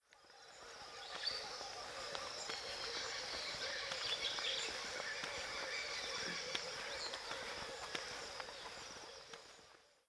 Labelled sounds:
Ovambo Sparrowhawk (Accipiter ovampensis)
- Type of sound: call
- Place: Marakissa rivercamp, Kombo Central, Brikama, Gambia
- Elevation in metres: 0
- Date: 2023-11-26 07:00